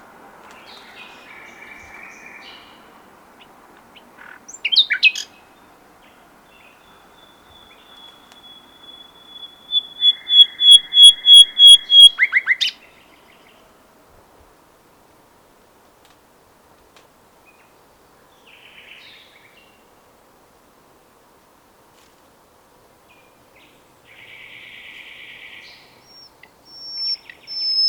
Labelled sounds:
Common Nightingale (Luscinia megarhynchos)
- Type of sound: song
- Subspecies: megarhynchos
- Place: Bornholmer Straße-Pankow, Berlin, Germany
- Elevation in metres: 50
- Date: 2013-04-21 00:29
- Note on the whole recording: Song of 1st male along the railway dam between Bornholmer Str. and Pankow. In background several other males and trains. This recording is not filtered at all. To keep to maximum file size a section of c. 45 sec. of relative silence has been cut out after 5:20 into the recording